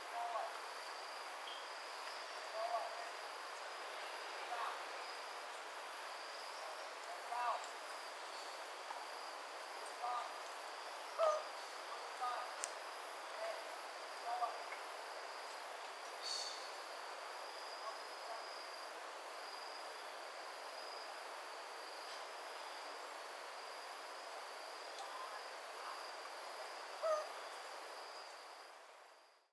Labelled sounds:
Sunda Scops Owl (Otus lempiji)
- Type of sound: song